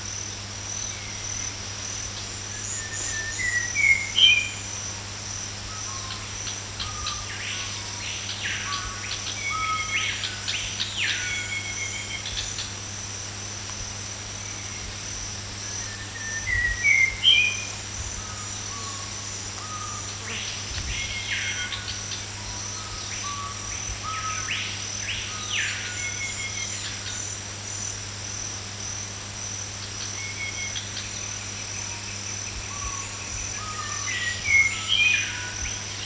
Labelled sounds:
Red-crowned Ant Tanager (Habia rubica)
- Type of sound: call
- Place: Cocha Cashu Biological Station, Manu National Park, Peru
- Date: 2001-08-22
- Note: Response to playback. Bird approached on playback. Three songs interpspersed with calls; all given in response to playback of one song. Habitat: Evergreen lowland forest, Flood plain forest. Ref: CC3B270